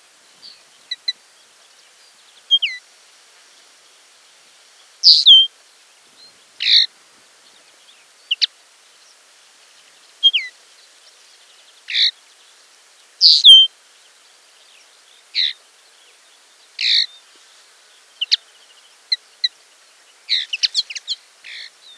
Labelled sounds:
Common Linnet (Linaria cannabina)
- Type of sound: call